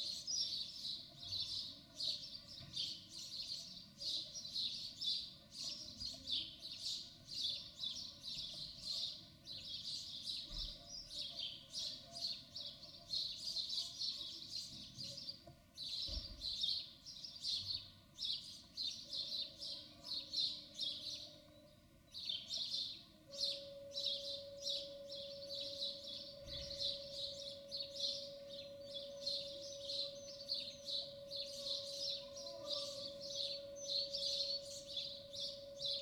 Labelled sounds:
House Sparrow (Passer domesticus)